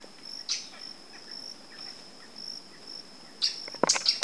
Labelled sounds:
Moheli Brush Warbler (Nesillas mariae)
- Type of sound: call
- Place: Fomboni, Mwali, Comoros
- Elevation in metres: 460
- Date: 2012-11-11 12:30